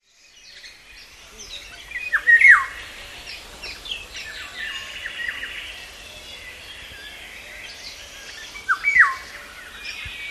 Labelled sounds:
Eurasian Golden Oriole (Oriolus oriolus)
- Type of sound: song
- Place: Kakheti, Georgia
- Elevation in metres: 220
- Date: 2016-05-26 14:00